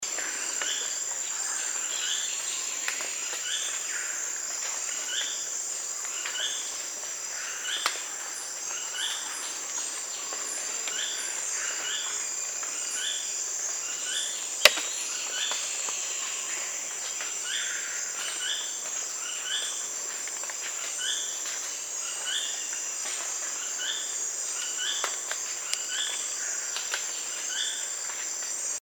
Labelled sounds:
Chestnut-throated Spinetail (Synallaxis cherriei)
- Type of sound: song
- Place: Cristalino Jungle Lodge, MT, Brazil
- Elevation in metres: 260
- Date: 2003-11-30 07:39
- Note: terra firme forest with extensive patches of bamboo